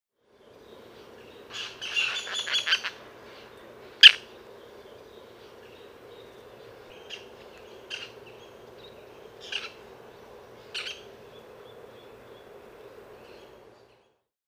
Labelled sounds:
Roseate Tern (Sterna dougallii)
- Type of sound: flight call
- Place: Marathon, Monroe, Florida, United States
- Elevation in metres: 0
- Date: 2014-05-25 07:14
- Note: pair in flight, third in flight at 0:08 flying near building where I presume they nest